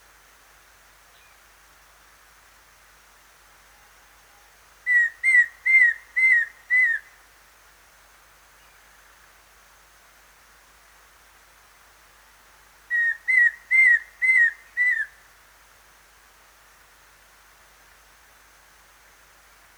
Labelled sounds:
White-shouldered Antbird (Percnostola melanoceps)
- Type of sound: song